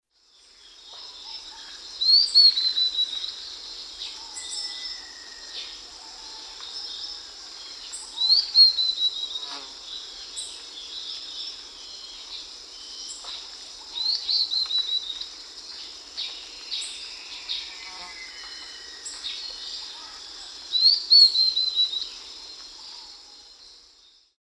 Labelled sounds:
Brown-capped Tyrannulet (Ornithion brunneicapillus)
- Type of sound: song
- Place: Esmeraldas: Playa de Oro, village and vicinity, Río Santiago, Ecuador
- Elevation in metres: 60